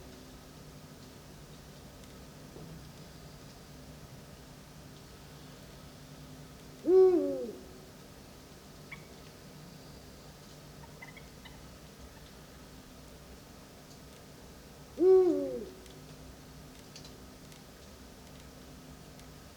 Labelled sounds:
Eurasian Eagle-Owl (Bubo bubo)
- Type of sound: song